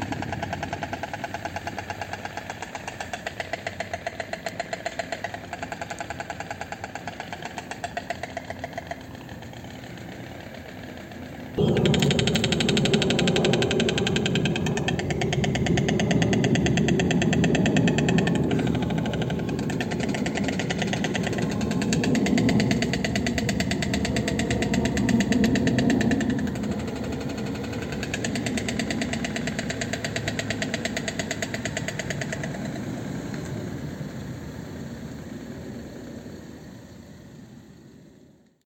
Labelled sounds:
White Stork (Ciconia ciconia)
- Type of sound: call